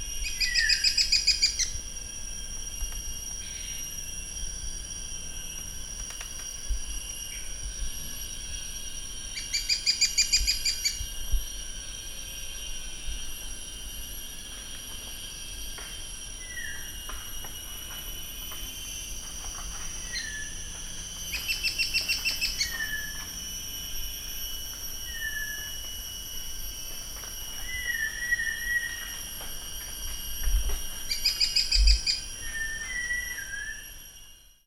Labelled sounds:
Rufous Piculet (Sasia abnormis)